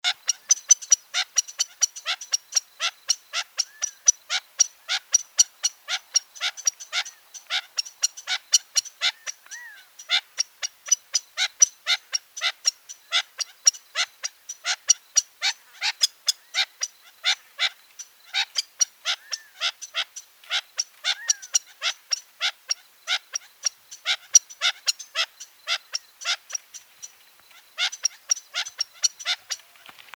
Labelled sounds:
Gambel's Quail (Callipepla gambelii)
- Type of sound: alarm call, call
- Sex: female, male
- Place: Warm Springs Natural Area, Clark County, Nevada, United States
- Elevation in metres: 550
- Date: 2019-04-28 08:30
- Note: about 20ft away in a mixed quail bush and mesquite. Flushed from ground, seemed highly agitated, likely nest nearby